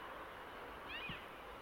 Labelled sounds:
Western Marsh Harrier (Circus aeruginosus)
- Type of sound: call, flight call
- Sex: male
- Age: adult
- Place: Wrocław Voivodeship (near Wrocław), Wrocław, Województwo dolnośląskie, Poland
- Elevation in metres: 110
- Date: 2020-04-11 20:00
- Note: The bird called flying low over the reed beds